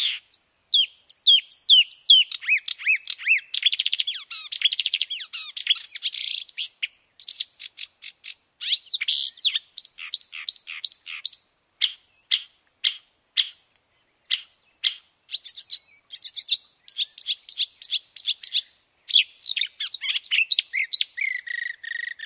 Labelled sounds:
Marsh Warbler (Acrocephalus palustris)